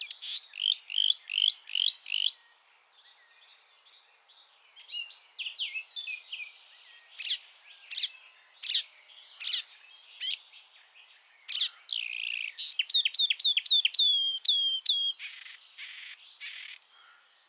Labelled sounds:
Marsh Warbler (Acrocephalus palustris)
- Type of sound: song